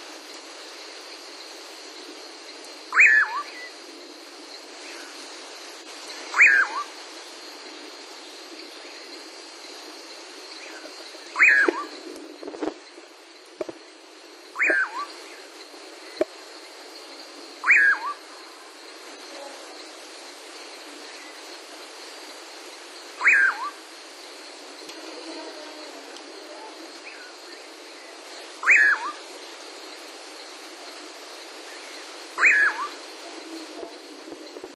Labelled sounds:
Pauraque (Nyctidromus albicollis)
- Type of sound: song